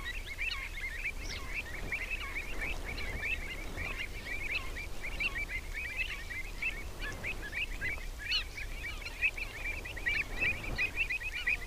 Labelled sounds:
Pied Avocet (Recurvirostra avosetta)